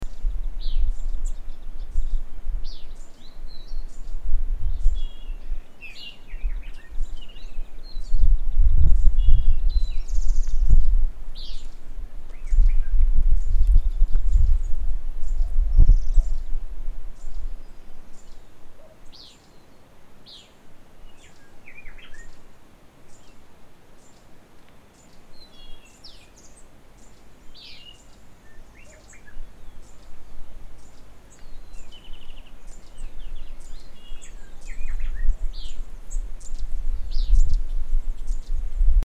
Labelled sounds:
Mountain Elaenia (Elaenia frantzii)
- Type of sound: call
- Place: Villamaría, Caldas, Colombia
- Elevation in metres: 1900
- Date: 2022-11-22 11:00